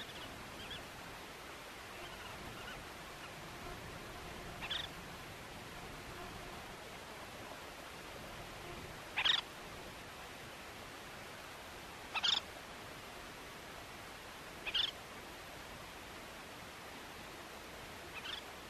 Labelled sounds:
Collared Pratincole (Glareola pratincola)